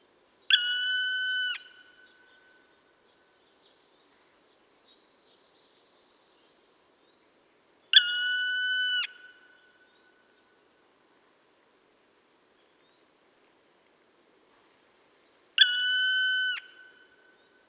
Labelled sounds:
Black Woodpecker (Dryocopus martius)
- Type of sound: call